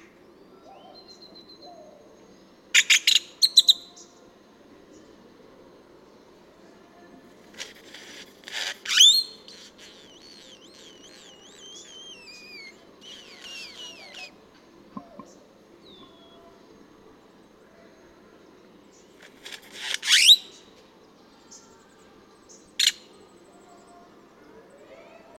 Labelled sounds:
Great-tailed Grackle (Quiscalus mexicanus)